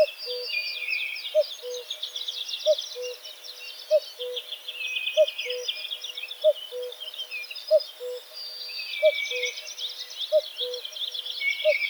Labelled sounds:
Common Cuckoo (Cuculus canorus)